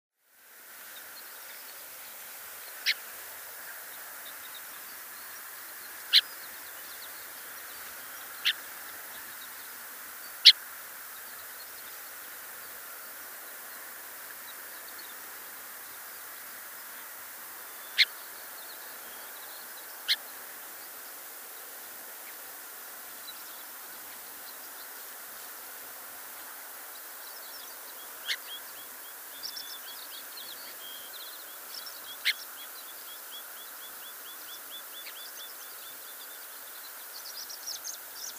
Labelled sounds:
Black Rosy Finch (Leucosticte atrata)
- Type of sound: call, flight call
- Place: Beartooth Pass area, Carbon County, Montana, United States
- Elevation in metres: 3100
- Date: 2015-06-03 09:24
- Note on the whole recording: At least three near me, foraging and a couple taking flight alpine tundra